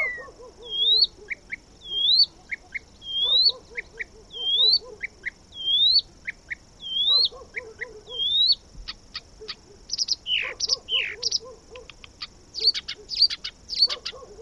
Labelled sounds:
Blyth's Reed Warbler (Acrocephalus dumetorum)
- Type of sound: song